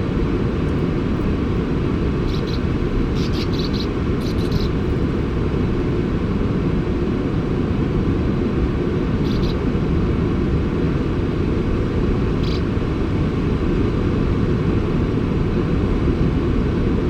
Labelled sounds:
Sand Martin (Riparia riparia)